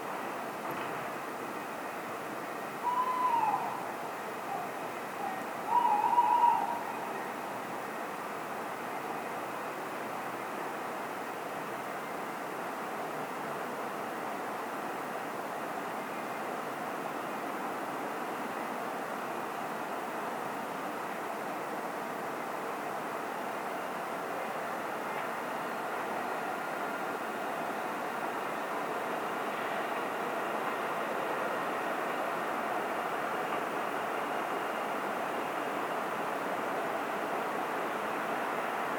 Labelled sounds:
Tawny Owl (Strix aluco)
- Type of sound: song
- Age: adult
- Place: Montpellier, Hérault, Occitanie, France
- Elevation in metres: 30
- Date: 2020-04-03 23:00